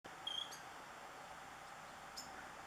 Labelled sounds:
Scale-crested Pygmy Tyrant (Lophotriccus pileatus)
- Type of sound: song
- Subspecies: squamaecrista
- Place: Libano, Tolima, Colombia
- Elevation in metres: 1700
- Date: 2014-05-18 16:30